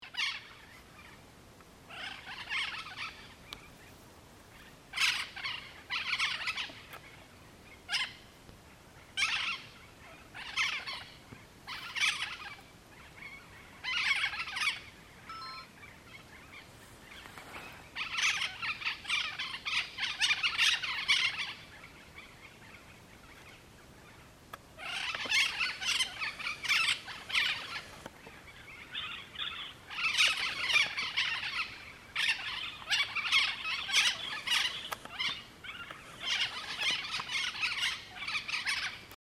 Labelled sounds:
Yellow-eared Parrot (Ognorhynchus icterotis)
- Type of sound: song
- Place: Jardin Antioquia - Alto de las Flores, Colombia
- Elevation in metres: 2120
- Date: 2013-01-31 17:30